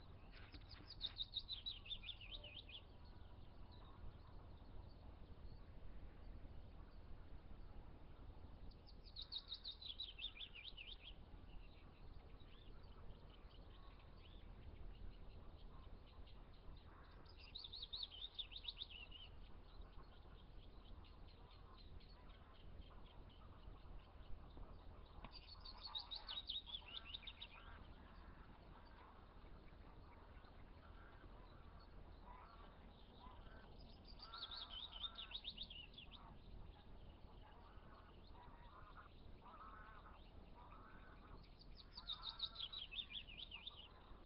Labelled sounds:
Willow Warbler (Phylloscopus trochilus)
- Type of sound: song
- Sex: male
- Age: adult
- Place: East Cambridgeshire District (near Upware), Cambridgeshire, England, United Kingdom
- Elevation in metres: 0
- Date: 2022-04-27 12:00
- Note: Recorded with a Tascam DR-05